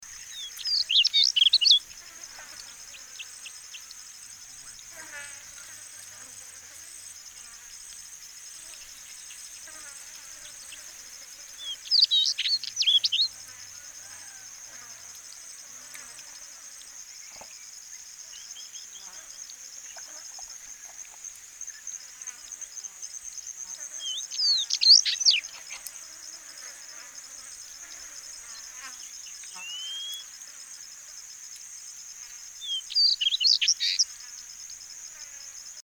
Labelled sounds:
African Stonechat (Saxicola torquatus)
- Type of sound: song
- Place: Chikuni, Bangweulu, Zambia
- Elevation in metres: 1200
- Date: 2022-09-19 10:00